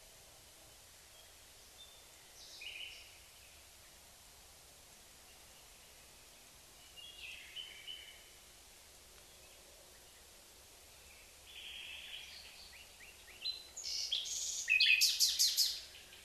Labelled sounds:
Common Nightingale (Luscinia megarhynchos)
- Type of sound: song